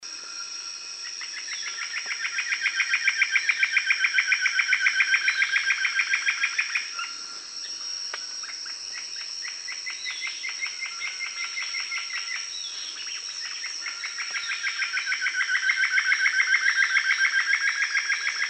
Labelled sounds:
Hoffmanns's Woodcreeper (Dendrocolaptes hoffmannsi)
- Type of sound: song
- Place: Borba, Amazonas, Brazil
- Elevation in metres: 30
- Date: 2004-08-11 17:35